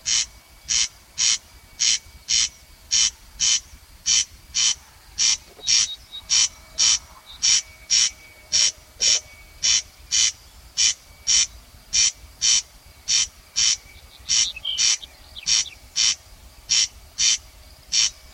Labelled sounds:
Corn Crake (Crex crex)
- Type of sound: song